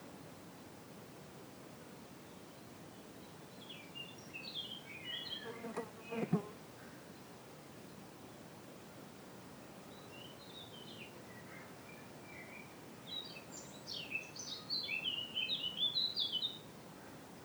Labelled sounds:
Eurasian Blackcap (Sylvia atricapilla)